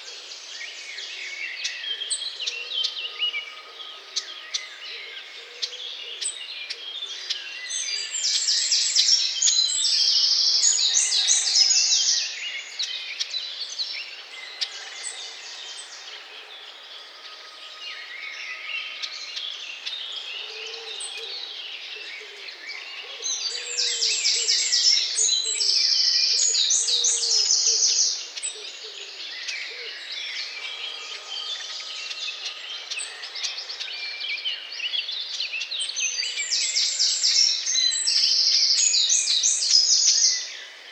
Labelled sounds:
Garden Warbler (Sylvia borin)